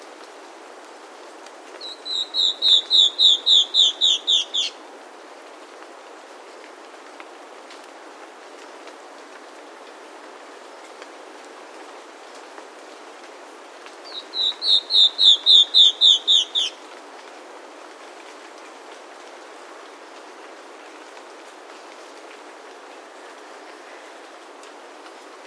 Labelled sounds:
Star-throated Antwren (Rhopias gularis)
- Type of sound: song
- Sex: male
- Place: Parque do Zizo, Sao Paulo State, Brazil
- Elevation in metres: 700
- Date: 2016-09-06 07:00